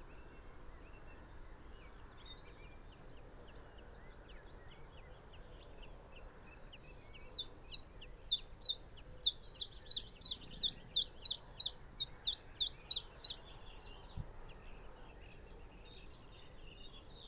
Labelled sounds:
Common Chiffchaff (Phylloscopus collybita)
- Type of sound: song